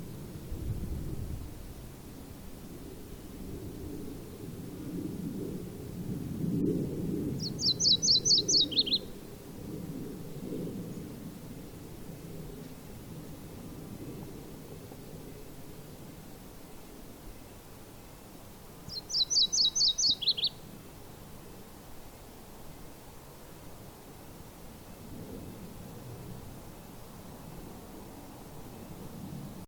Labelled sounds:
Virginia's Warbler (Leiothlypis virginiae)
- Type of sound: song